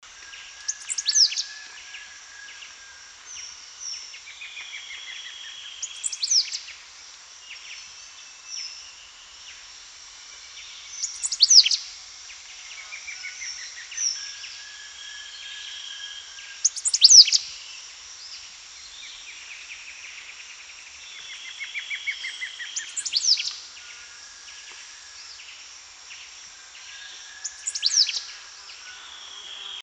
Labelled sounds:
White-lored Euphonia (Euphonia chrysopasta)
- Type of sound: song
- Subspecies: nitida
- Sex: male
- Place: Fredberg logging road, Sipaliwini, Suriname
- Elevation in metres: 90
- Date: 2019-07-27 09:31
- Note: Male up in a tree and eventually flying off